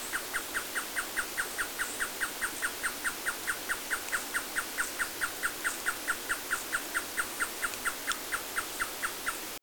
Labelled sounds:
Blackish Tapaculo (Scytalopus latrans)
- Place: El Guayabo (Neira, Caldas), Colombia
- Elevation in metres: 3400
- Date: 2024-02-29 06:42